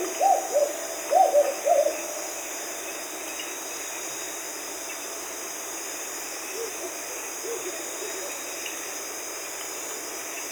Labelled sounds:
African Wood Owl (Strix woodfordii)